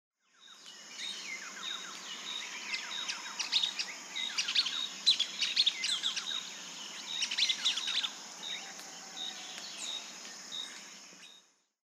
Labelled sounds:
Mouse-colored Tyrannulet (Phaeomyias murina)
- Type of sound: song
- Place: Rio Branco, Acre, Brazil
- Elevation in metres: 200
- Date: 2013-07-14 08:30